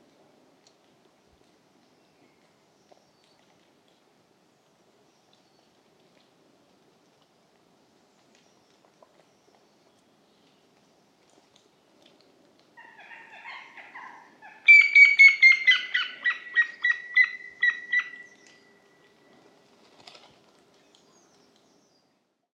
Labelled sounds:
Grey-headed Woodpecker (Picus canus)
- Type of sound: song